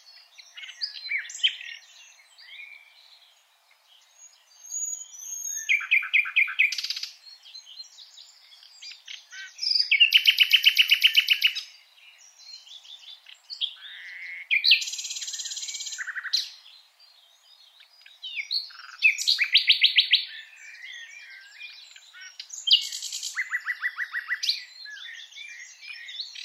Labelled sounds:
Common Nightingale (Luscinia megarhynchos)
- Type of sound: song